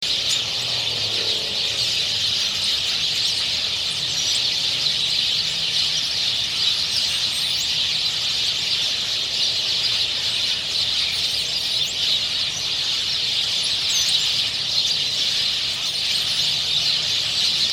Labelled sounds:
House Sparrow (Passer domesticus)
- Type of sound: call
- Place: Mesa, Maricopa County, Arizona, United States
- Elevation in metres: 420
- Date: 2015-11-07 06:15